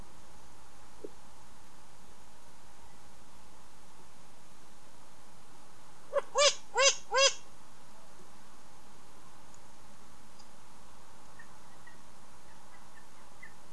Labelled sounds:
Long-eared Owl (Asio otus)
- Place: Dundalk, Louth, County Louth, Ireland
- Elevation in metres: 0
- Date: 2023-01-11 00:30